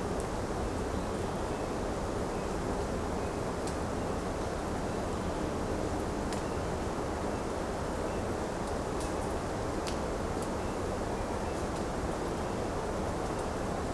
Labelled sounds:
Eurasian Dotterel (Charadrius morinellus)